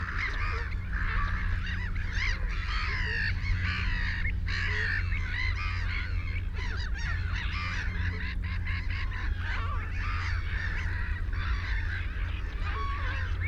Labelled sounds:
Black-headed Gull (Chroicocephalus ridibundus)
- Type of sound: call
- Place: Suffolk Coastal District, Suffolk, England, United Kingdom
- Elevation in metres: 0
- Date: 2005-04-25 18:35
- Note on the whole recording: Black-headed gull calls soundscape ... Belpers Lagoon ... RSPB Havergate Island ... not filtered ... parabolic ... background noise ... time edited